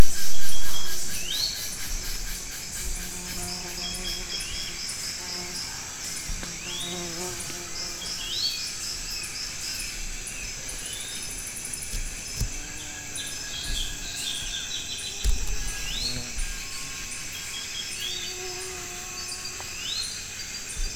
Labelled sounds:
Zimmer's Flatbill (Tolmomyias assimilis)
- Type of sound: song
- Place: CM2, PE, Peru
- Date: 2007-11-27 05:15
- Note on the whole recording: track T1593. Certainty: 95%. Habitat: Terra firme. Weather: ?. Perch height: 25m. Distance to observer: 15m. Id-ed by: Voice. Sex of main vocalizer: ?. Number vocalizing: 1